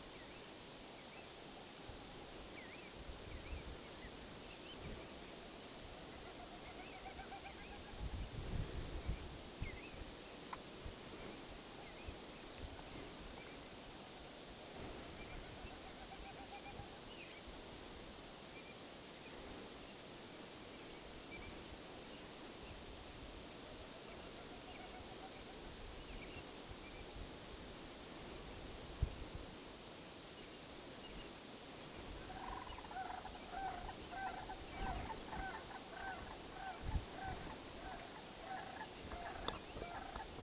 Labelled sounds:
Sandhill Crane (Antigone canadensis)
- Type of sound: call
- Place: Belt Park, Little Belt Mountains, Cascade County, Montana, United States
- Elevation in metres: 1900
- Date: 2017-05-05 21:16